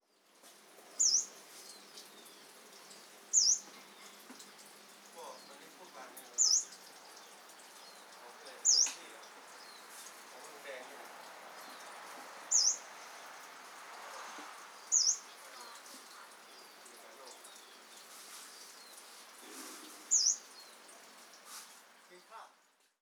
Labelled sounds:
Yellow-browed Warbler (Phylloscopus inornatus)
- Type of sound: call
- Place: Doi Inthanon, Ban Luang, Chom Thong District, Chiang Mai, Thailand
- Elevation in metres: 2200
- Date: 2021-12-28 12:00